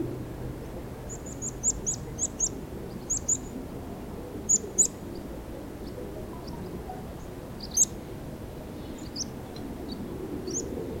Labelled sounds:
Meadow Pipit (Anthus pratensis)
- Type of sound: flight call
- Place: Tessenderlo, Limburg, Vlaanderen, Belgium
- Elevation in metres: 30
- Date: 2017-10-01